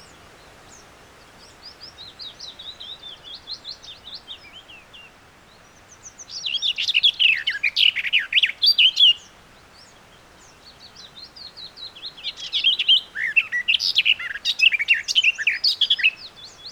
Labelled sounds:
Garden Warbler (Sylvia borin)